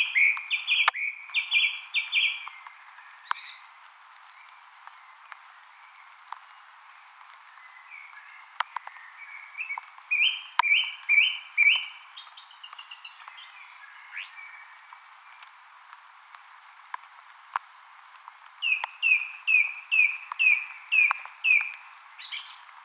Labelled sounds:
Song Thrush (Turdus philomelos)
- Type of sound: song